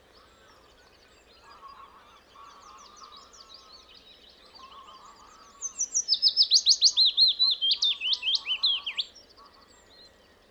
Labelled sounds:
Willow Warbler (Phylloscopus trochilus)
- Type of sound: song